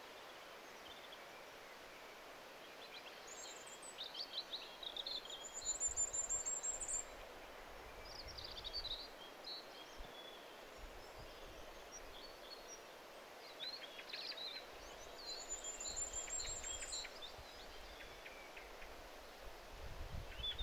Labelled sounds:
Common Firecrest (Regulus ignicapilla)
- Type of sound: song